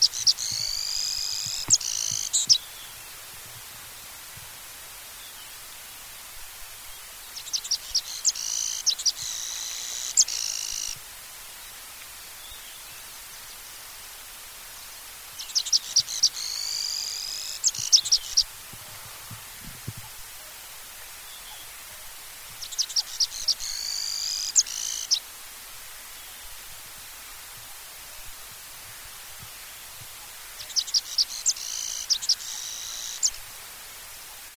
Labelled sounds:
Pechora Pipit (Anthus gustavi)
- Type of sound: song